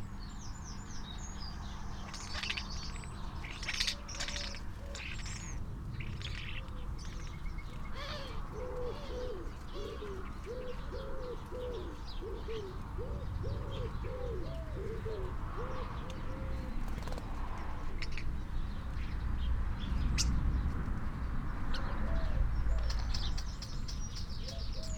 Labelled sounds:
Common Starling (Sturnus vulgaris)